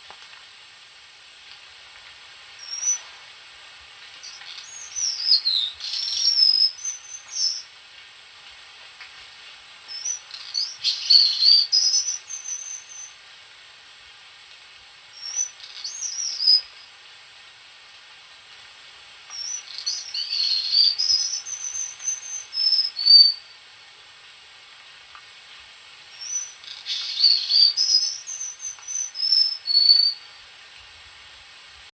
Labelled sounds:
White-gorgeted Flycatcher (Anthipes monileger)
- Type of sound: call, song
- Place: Tam Dao, Vietnam
- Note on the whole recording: score for calls